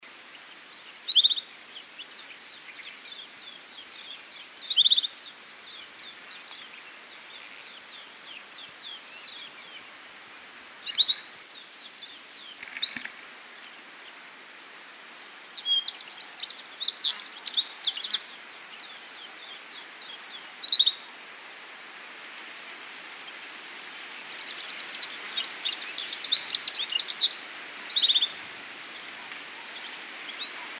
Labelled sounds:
Cape Canary (Serinus canicollis)
- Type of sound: call, song
- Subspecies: canicollis
- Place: Kwaa ttu camp, Swartland Local Municipality, West Coast DC, Western Cape, South Africa
- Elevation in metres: 80
- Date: 2019-10-20 12:09